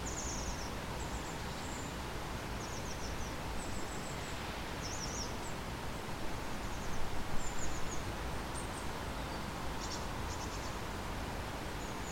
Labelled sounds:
Eurasian Blue Tit (Cyanistes caeruleus)
- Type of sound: call